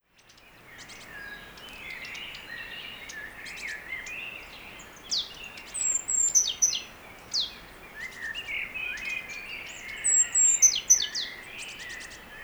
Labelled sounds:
Great Tit (Parus major)
- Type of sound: call
- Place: Gemeinde Düns (near Düns), Feldkirch District, Vorarlberg, Austria
- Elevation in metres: 700
- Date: 2024-03-09 18:00